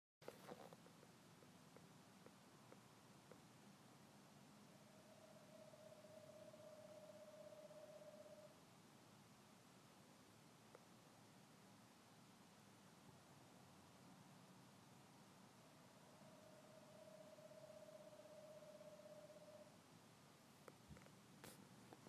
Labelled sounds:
Eastern Screech Owl (Megascops asio)
- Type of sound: song
- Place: Austin, Williamson County, Texas, United States
- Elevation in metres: 280
- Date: 2018-02-25 00:30